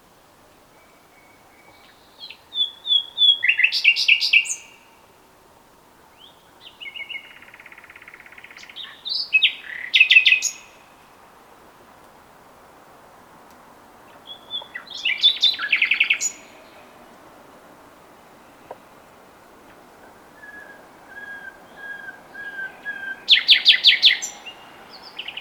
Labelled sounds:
Common Nightingale (Luscinia megarhynchos)
- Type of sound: song